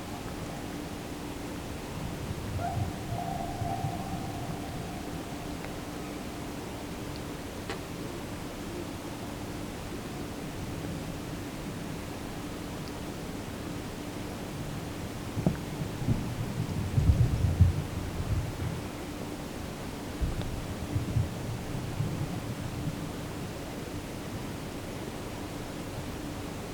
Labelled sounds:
Ural Owl (Strix uralensis)
- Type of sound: song